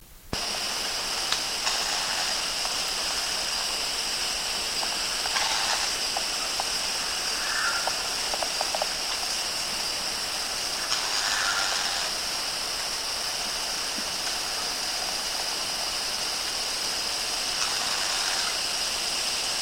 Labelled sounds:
Whitehead's Broadbill (Calyptomena whiteheadi)
- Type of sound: song
- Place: Sabah; Mt. Kinabalu National Park; close to the end of the Silau-Silau trail, Malaysia
- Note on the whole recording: Previously published on AVoCet as AV4912. Certainty: 100%. ID determined by: seen. GPS: estimate from Google Earth. Narration sounds fast. Recorded July 1989